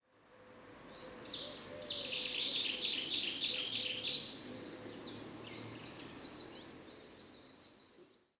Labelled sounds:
Cetti's Warbler (Cettia cetti)
- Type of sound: song
- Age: adult
- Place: Arrondissement de Toulouse (near Cornebarrieu), Haute-Garonne, Occitanie, France
- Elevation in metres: 150
- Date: 2023-05-01 08:06
- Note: In the wind One song